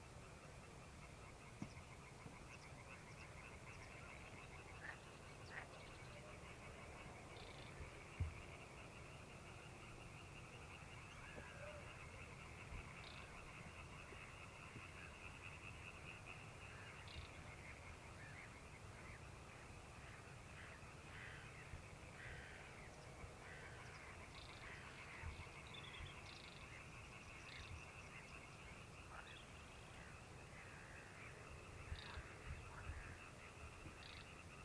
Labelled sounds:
Baillon's Crake (Zapornia pusilla)
- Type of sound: song